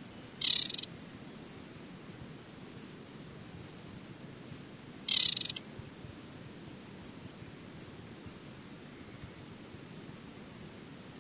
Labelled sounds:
Aquatic Warbler (Acrocephalus paludicola)
- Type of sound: song